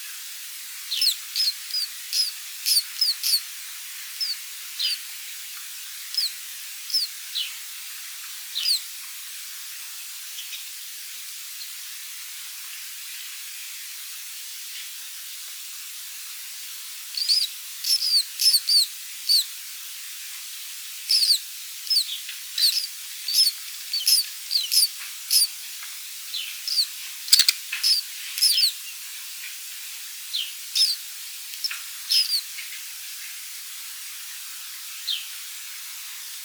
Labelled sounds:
House Sparrow (Passer domesticus)
- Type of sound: begging call